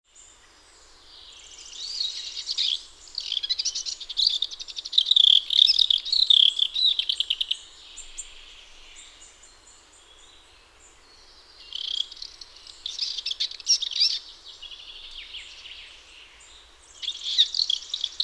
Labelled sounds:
Garden Warbler (Sylvia borin)
- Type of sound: song
- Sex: male
- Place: Leoncin, Poland
- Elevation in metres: 80
- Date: 2014-06-24 12:00